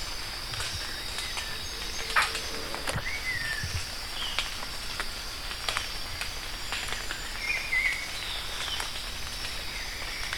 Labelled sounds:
Black-bellied Gnateater (Conopophaga melanogaster)
- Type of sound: call